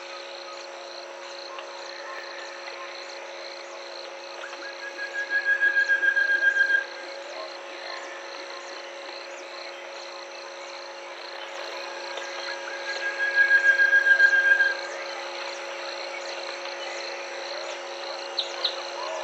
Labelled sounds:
Shining Flycatcher (Myiagra alecto)
- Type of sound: song